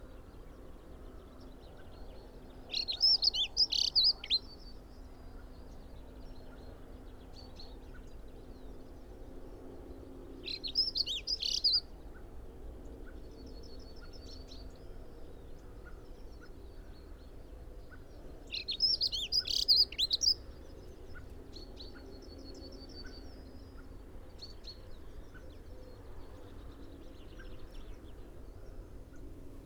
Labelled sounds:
Dunnock (Prunella modularis)
- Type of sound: song
- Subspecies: occidentalis
- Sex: male
- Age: adult
- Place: Ryedale District (near Helperthorpe), North Yorkshire, England, United Kingdom
- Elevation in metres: 90
- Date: 2022-03-09 07:32